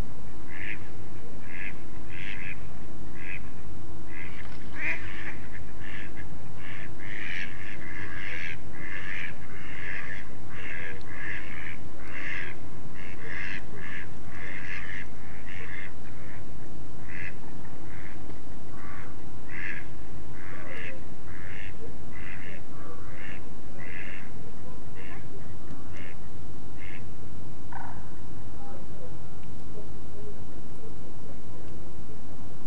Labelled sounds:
Mallard (Anas platyrhynchos)
- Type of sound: call